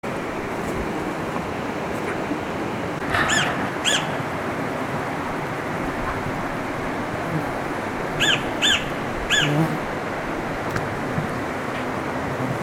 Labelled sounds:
Siberian Jay (Perisoreus infaustus)
- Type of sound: call
- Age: adult
- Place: Momskiy Natsional'nyy Ulus, Sakha Republic, Russian Federation
- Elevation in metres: 360
- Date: 2021-07-09 08:30